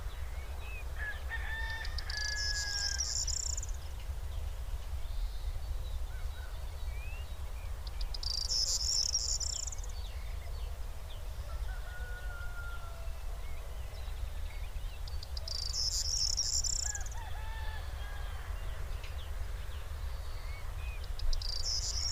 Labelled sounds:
Corn Bunting (Emberiza calandra)
- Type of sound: song